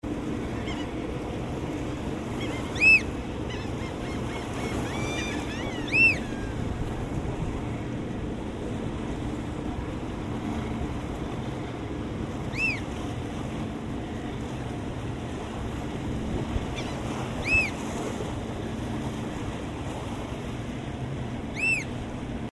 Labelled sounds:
American Oystercatcher (Haematopus palliatus)
- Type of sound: call
- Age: adult
- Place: Dauphin Island, Mobile County, Alabama, United States
- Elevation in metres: 0
- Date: 2021-02-28 16:45
- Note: Recorded with Zoom H1N and Roland CS-10EM Binaural Microphones. Observed foraging on jetty rocks among many Laughing Gulls. Lots of Laughing Gulls, surf, and boats in background but the American Oyster Catcher can be heard calling at 0:02.8, 0:6.00, 0: 12.62, 0:17.57, and 0:21.69